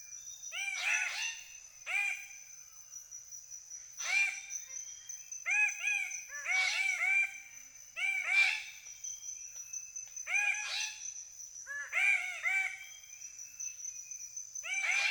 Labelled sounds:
Red Bird-of-paradise (Paradisaea rubra)
- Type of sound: song